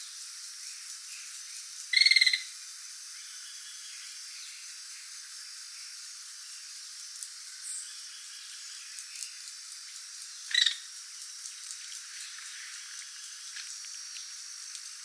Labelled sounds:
Eye-ringed Tody-Tyrant (Hemitriccus orbitatus)
- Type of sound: call
- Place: Green Trail, Reserva Ecológica de Guapiaçu, RJ, Brazil
- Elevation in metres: 170
- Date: 2015-09-20 09:00